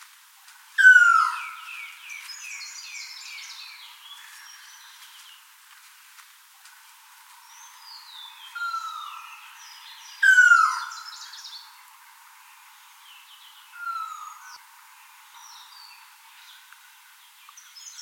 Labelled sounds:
Red-breasted Coua (Coua serriana)
- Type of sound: call
- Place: Moramanga, Toamasina, Madagascar
- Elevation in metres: 1000
- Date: 2015-11-12 06:00